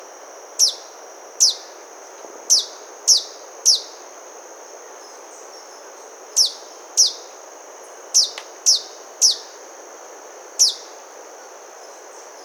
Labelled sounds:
Brown Violetear (Colibri delphinae)
- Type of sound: song
- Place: Wild Sumaco, Napo, Ecuador
- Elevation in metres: 1500
- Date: 2017-10-19 10:30